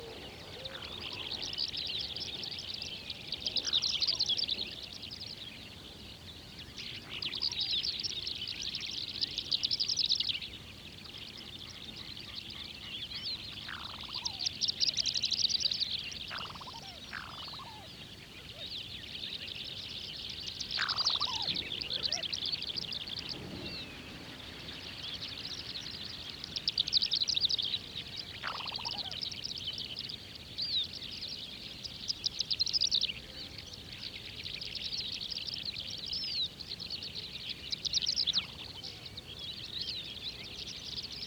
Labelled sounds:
Black-bellied Sandgrouse (Pterocles orientalis)
- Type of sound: call, flight call
- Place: Campo de Belchite (near Codo), Zaragoza, Aragon, Spain
- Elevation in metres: 260
- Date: 2022-05-18 05:30